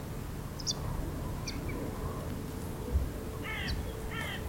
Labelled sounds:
White Wagtail (Motacilla alba)
- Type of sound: flight call
- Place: Tessenderlo, Limburg, Vlaanderen, Belgium
- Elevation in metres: 30
- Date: 2017-10-08